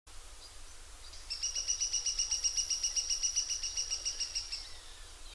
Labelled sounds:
Lesser Spotted Woodpecker (Dryobates minor)
- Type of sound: call
- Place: arroyo algarbe, hinojos, huelva, andalucía, Spain
- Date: 2016-09-20